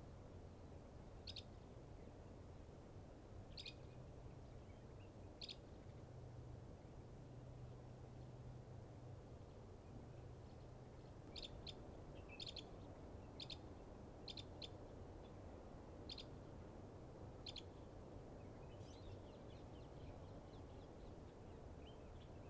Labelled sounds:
Arabian Green Bee-eater (Merops cyanophrys)